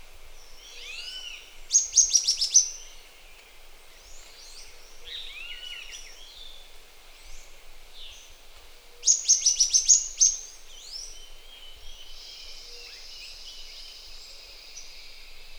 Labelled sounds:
Plain Xenops (Xenops minutus)
- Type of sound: canto